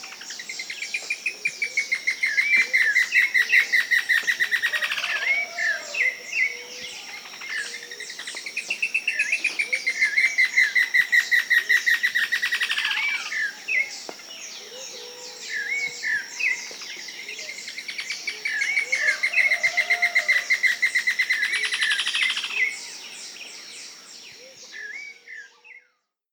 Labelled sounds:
Straight-billed Woodcreeper (Dendroplex picus)
- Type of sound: song